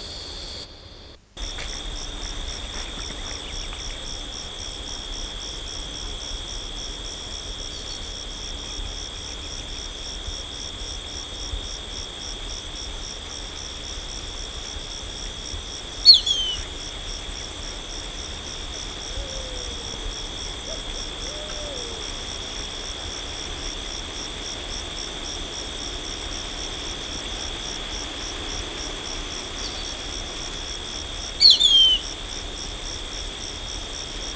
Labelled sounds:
Plumbeous Kite (Ictinia plumbea)
- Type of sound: call